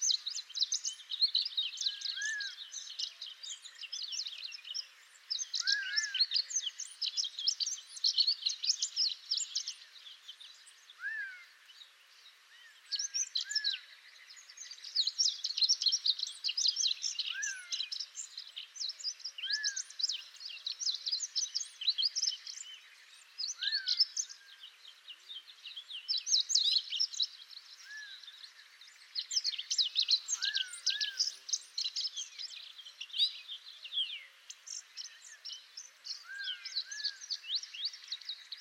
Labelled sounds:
Lazuli Bunting (Passerina amoena)
- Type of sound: song